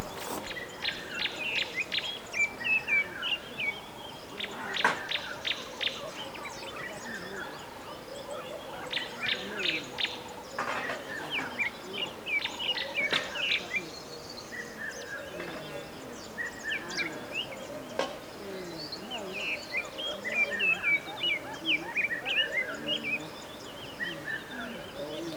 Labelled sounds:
African Thrush (Turdus pelios)
- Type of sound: song
- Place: West Kanyada (near Rodi Kopany), Asego, Homa Bay County, Kenya
- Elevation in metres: 1400
- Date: 2023-06-04 07:00